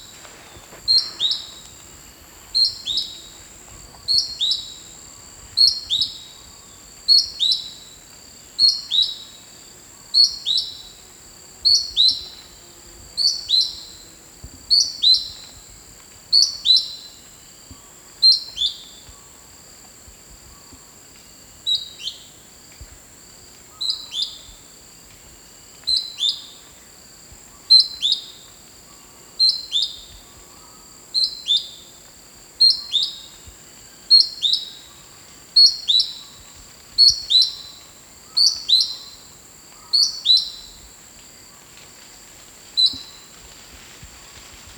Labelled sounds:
Hodgson's Hawk-Cuckoo (Hierococcyx nisicolor)
- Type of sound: song
- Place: Măng Đen, Kon Plông, Kon Tum, Vietnam
- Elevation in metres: 1100
- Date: 2023-03-18 08:14